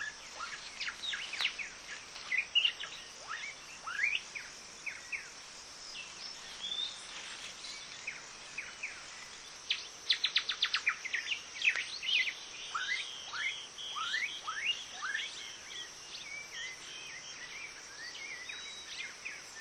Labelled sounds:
Black-capped Donacobius (Donacobius atricapilla)
- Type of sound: song